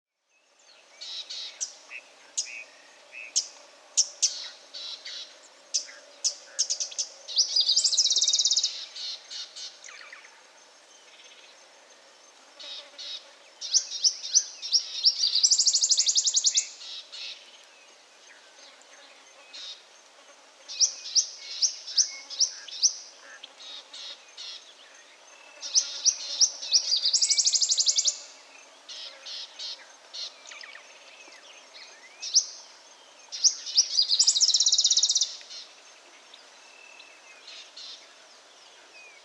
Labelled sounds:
White-bellied Sunbird (Cinnyris talatala)
- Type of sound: call, song
- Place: Manyeleti Game Reserve, South Africa
- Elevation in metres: 360
- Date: 2023-08-30 08:00